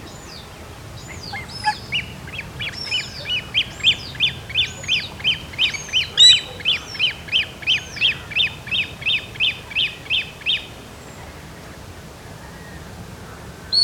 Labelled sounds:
Western Marsh Harrier (Circus aeruginosus)